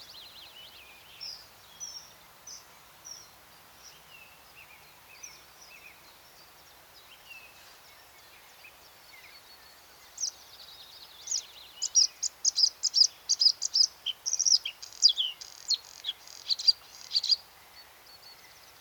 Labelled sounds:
Bluethroat (Luscinia svecica)
- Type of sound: song